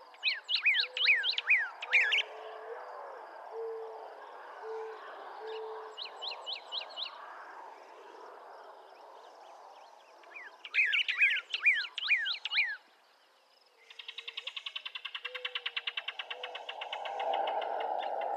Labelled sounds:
Pyrrhuloxia (Cardinalis sinuatus)
- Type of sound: song